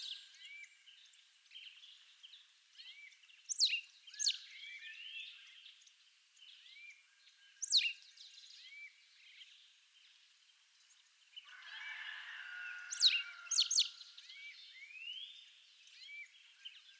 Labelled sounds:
Rusty Sparrow (Aimophila rufescens)
- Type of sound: song